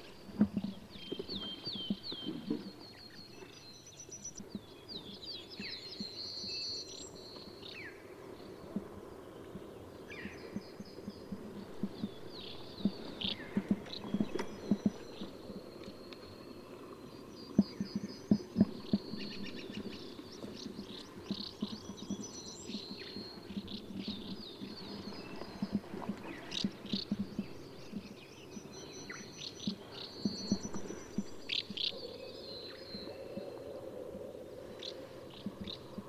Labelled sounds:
Siberian House Martin (Delichon lagopodum)
- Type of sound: call